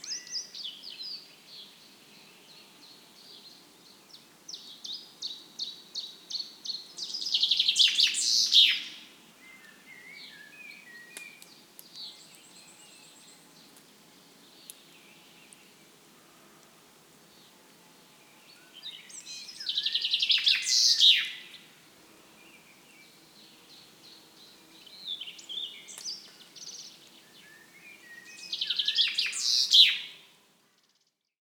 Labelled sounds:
Common Chaffinch (Fringilla coelebs)
- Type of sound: song